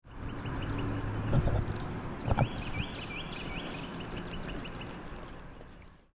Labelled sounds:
White Wagtail (Motacilla alba)
- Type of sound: alarm call, call, flight call
- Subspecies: ocularis
- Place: Roy G. Gurerro Park, (near Austin), Travis County, Texas, United States
- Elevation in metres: 130
- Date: 2020-03-15 05:30